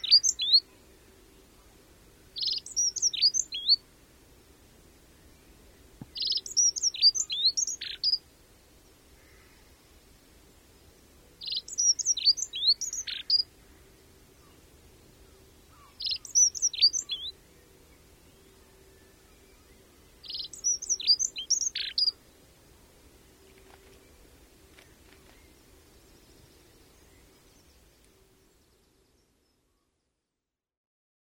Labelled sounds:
Dunnock (Prunella modularis)
- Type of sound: song